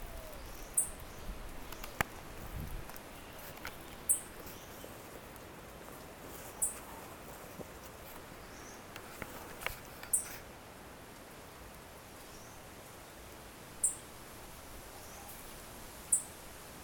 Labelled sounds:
White-eared Ground Sparrow (Melozone leucotis)
- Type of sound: masl approx call
- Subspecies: leucotis
- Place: Hotel Quelitales, Costa Rica
- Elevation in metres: 1250
- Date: 2020-03-10 13:30